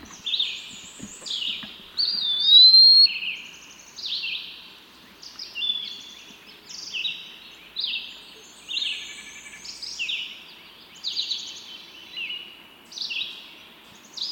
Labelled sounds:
Eastern Wood Pewee (Contopus virens)
- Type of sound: song
- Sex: male
- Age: adult
- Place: Lancy Brook Wetlands Brookline / Mason, Hillsborough County, New Hampshire, United States
- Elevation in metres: 110
- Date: 2021-06-02 06:00